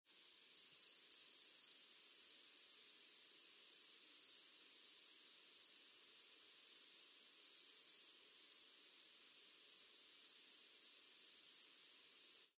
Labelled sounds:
Goldcrest (Regulus regulus)
- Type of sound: call
- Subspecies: regulus
- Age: adult, juvenile
- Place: Gmina Baligród (near Huczwice), Lesko County, Podkarpackie Voivodeship, Poland
- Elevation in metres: 600
- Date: 2020-08-01 11:00